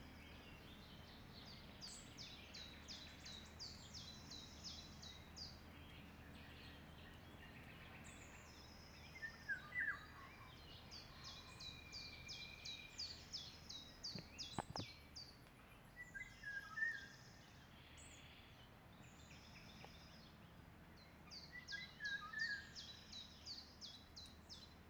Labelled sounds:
Common Chiffchaff (Phylloscopus collybita)
- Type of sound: song
- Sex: male
- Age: adult
- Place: Bratislava, Bratislava IV, Bratislavský kraj, Slovakia
- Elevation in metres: 140
- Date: 2023-05-05 09:30
- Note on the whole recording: the edge of the alluvial forest, clear sky, light breeze, +17 degrees Celsius, high-passed